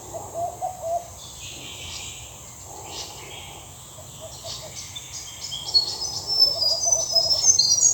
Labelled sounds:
Bar-shouldered Dove (Geopelia humeralis)
- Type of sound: call
- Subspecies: humeralis
- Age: adult
- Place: Bilambil Heights, New South Wales, Australia
- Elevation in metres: 0
- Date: 2020-10-21 16:21
- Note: three different calls in a row